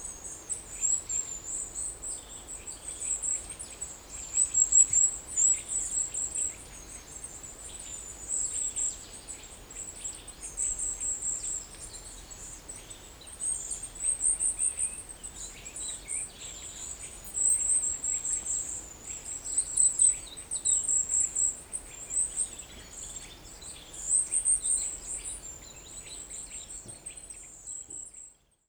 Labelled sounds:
Goldcrest (Regulus regulus)
- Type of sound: call